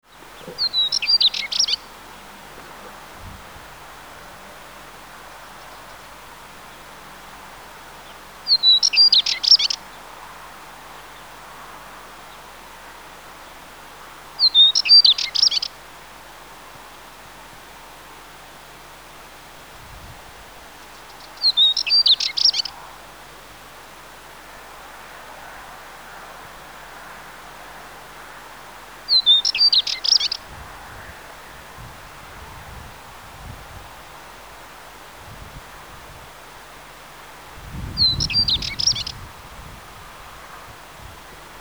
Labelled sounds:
Spectacled Warbler (Curruca conspicillata)
- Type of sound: song
- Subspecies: orbitalis
- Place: Barranco de la Torre, Fuerteventura, Spain
- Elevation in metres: 40